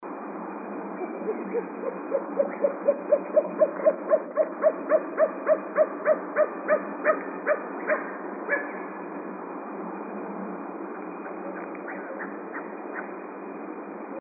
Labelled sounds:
Striped Owl (Asio clamator)
- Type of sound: call
- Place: Caçapava, São Paulo, Brazil
- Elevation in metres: 650
- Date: 2014-10-08 19:00